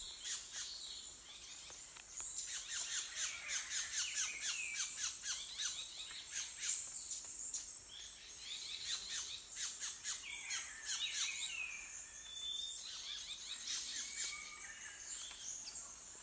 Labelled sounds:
Carmiol's Tanager (Chlorothraupis carmioli)
- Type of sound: alarm call, call
- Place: Limbo Plot, Pipeline Road, Panama
- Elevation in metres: 160
- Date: 2021-05-08 07:00
- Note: Group of birds scolding me from within a mixed flock